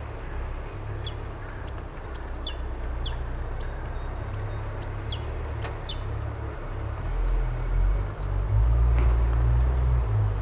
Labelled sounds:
Bluethroat (Luscinia svecica)
- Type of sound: song